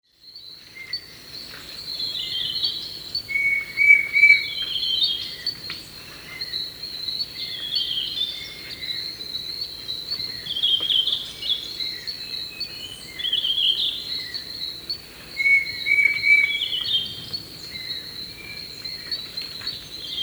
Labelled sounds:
White-bellied Antpitta (Grallaria hypoleuca)
- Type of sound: song
- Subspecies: castanea
- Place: Napo: 'Cabañas San Isidro', 1-2 km SW Cosanga, Ecuador
- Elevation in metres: 2100
- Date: 1995-03-12 07:10